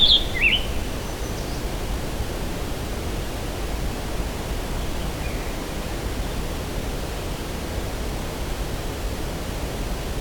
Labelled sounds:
Scarlet Tanager (Piranga olivacea)
- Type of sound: song